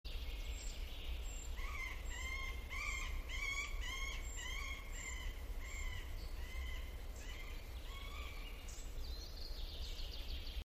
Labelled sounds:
Middle Spotted Woodpecker (Dendrocoptes medius)
- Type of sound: call, song
- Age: adult
- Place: Modrá, Uherské Hradiště District, Zlín Region, Czech Republic
- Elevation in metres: 280
- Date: 2022-03-17 07:38